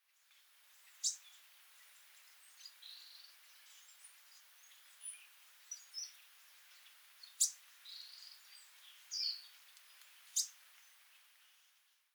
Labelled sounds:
Mrs. Gould's Sunbird (Aethopyga gouldiae)
- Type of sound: call
- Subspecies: dabryii
- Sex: female
- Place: Phou Sam Soum, Xiangkhouang, Laos
- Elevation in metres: 2400
- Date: 2021-01-18 11:40